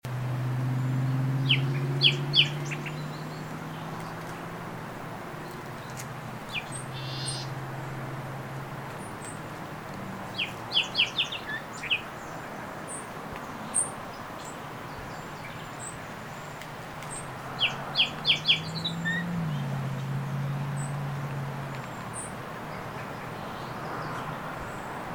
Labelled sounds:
Song Sparrow (Melospiza melodia)
- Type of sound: song
- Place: Swan Lake, Victoria, Vancouver Island, BC, Canada
- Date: 2012-08-19 07:49